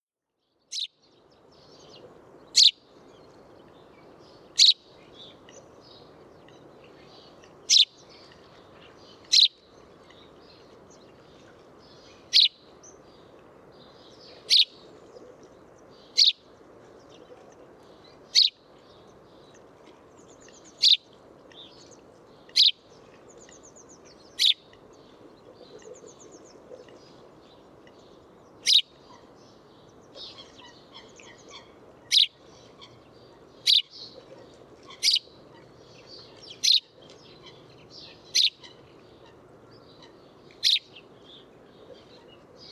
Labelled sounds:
House Sparrow (Passer domesticus)
- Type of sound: call
- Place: Alt Empordà (near Castelló d'Empúries), Girona, Catalunya, Spain
- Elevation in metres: 0
- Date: 2020-02-09 11:00